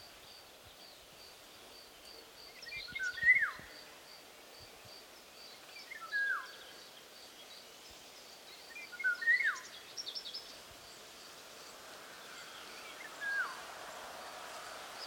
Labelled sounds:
Eurasian Golden Oriole (Oriolus oriolus)
- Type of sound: song
- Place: Lauzun, Lot-et-Garonne, Nouvelle-Aquitaine, France
- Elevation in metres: 90
- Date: 2020-06-07 16:30